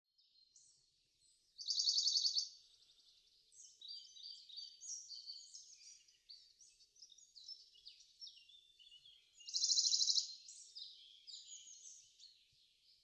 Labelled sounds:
Western Bonelli's Warbler (Phylloscopus bonelli)
- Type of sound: call
- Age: adult
- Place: Ermita de San Bartolomé, León, Castilla y León, Spain
- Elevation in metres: 1100
- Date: 2021-05-15 08:00